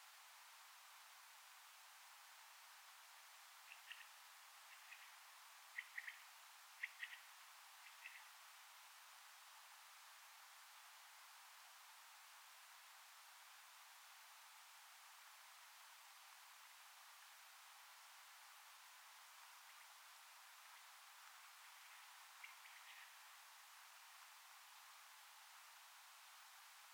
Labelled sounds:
Common Quail (Coturnix coturnix)
- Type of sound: song
- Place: North Norfolk District (near Northrepps), Norfolk, England, United Kingdom
- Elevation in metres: 50
- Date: 2019-06-30 01:30
- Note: Migrant flying over